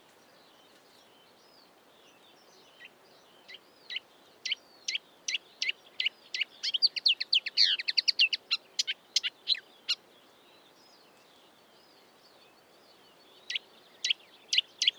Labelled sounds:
Marsh Warbler (Acrocephalus palustris)